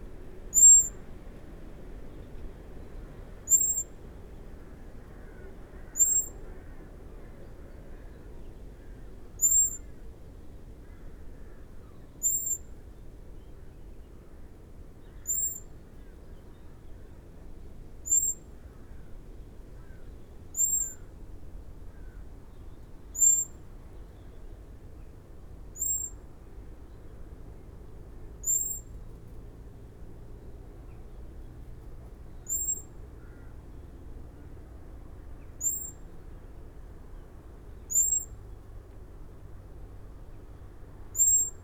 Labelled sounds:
Common Blackbird (Turdus merula)
- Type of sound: call